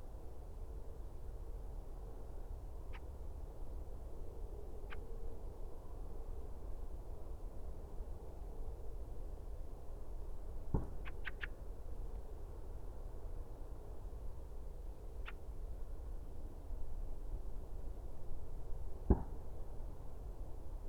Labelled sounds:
Fieldfare (Turdus pilaris)